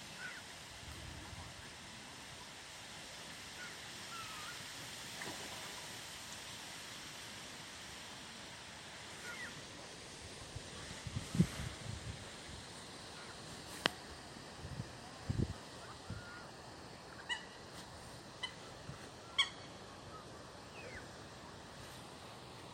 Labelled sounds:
Eurasian Coot (Fulica atra)